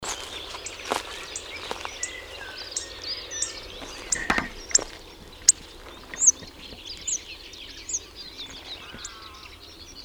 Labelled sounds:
Hawfinch (Coccothraustes coccothraustes)
- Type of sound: flight call
- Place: Elferinkshave, Haaksbergen, Overijssel, Netherlands
- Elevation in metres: 40
- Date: 2020-04-27 08:59